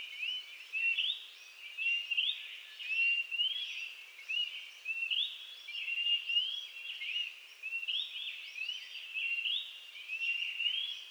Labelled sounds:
Greater Pewee (Contopus pertinax)
- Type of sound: dawn song